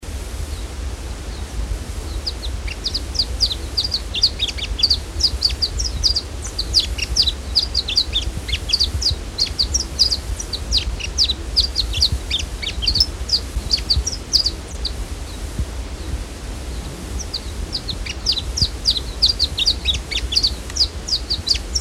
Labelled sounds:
Glossy Flowerpiercer (Diglossa lafresnayii)
- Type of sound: song
- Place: Zamora-Chinchipe: near headquarters, Reserva Tapichalaca, Ecuador
- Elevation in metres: 2830
- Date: 2003-01-27 06:25